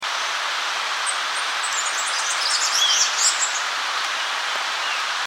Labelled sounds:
Yellow-thighed Brushfinch (Atlapetes tibialis)
- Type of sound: song
- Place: Boquete, Chiriqui, Panama
- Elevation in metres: 1600
- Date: 2012-08-08 10:00